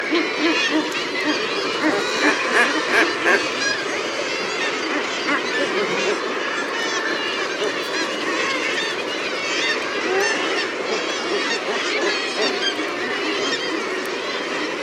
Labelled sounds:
Common Murre (Uria aalge)
- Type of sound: call, song
- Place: Hornøya, Vardø, Finnmark, Norway
- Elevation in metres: 20
- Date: 2012-06-25 04:00
- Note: H4n & Telinga Pro-x stereo